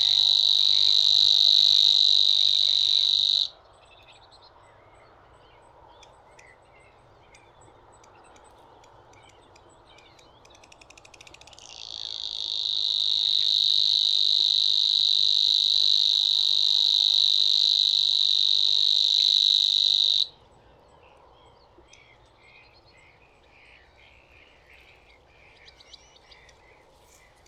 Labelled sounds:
Savi's Warbler (Locustella luscinioides)
- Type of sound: song